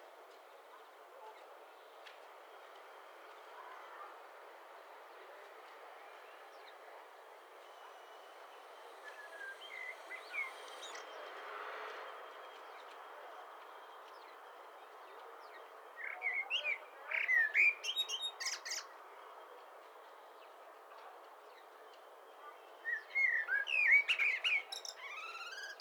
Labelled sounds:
Common Blackbird (Turdus merula)
- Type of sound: song